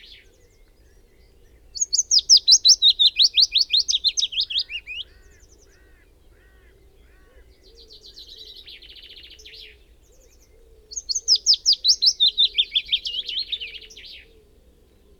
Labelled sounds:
Willow Warbler (Phylloscopus trochilus)
- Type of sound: song